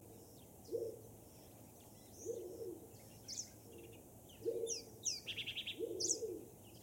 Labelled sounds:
Speckled Pigeon (Columba guinea)
- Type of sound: song
- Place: Lake Elementaita, Kenya
- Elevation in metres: 1800
- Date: 2011-11-23 08:00
- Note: Zoom H4n & Røde VideoMic, Pigeon-like song recorded from the lodge. This was the only sequence recorded from this location. Thanks to Rory Nefdt and James Bradley for help with ID!